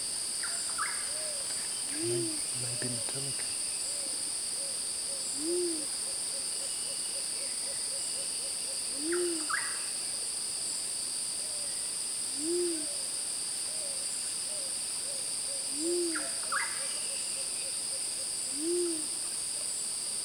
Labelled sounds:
Rose-crowned Fruit Dove (Ptilinopus regina)
- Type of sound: song
- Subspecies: roseipileum
- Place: Lakawahi area, southern peninsula, Romang Island, Indonesia
- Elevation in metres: 300
- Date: 2010-10-17 10:00
- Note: Song, in background of Ptilinopus cinctus